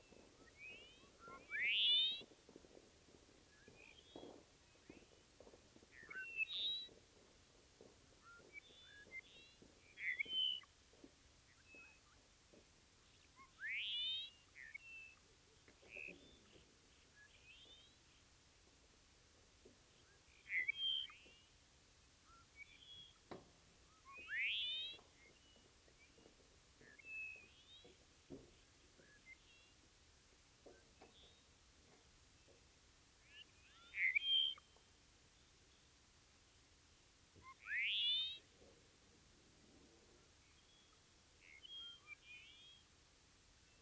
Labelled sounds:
Dupont's Lark (Chersophilus duponti)
- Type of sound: song
- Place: Enjil, Morocco
- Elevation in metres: 1600
- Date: 2018-11-14 07:00